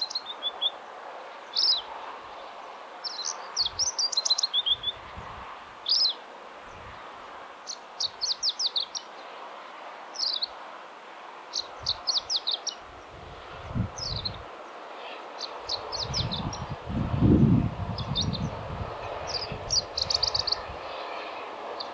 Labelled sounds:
Horsfield's Bush Lark (Mirafra javanica)
- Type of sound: song